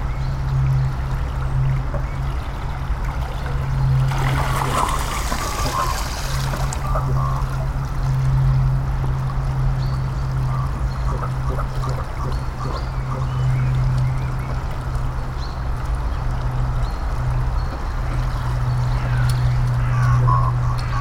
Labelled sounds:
Common Merganser (Mergus merganser)